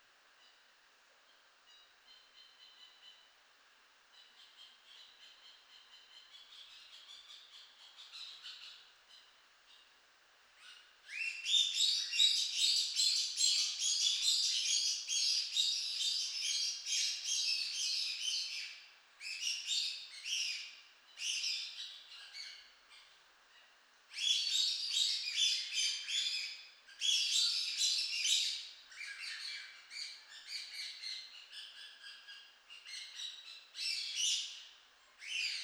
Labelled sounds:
White-collared Swift (Streptoprocne zonaris)
- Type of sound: song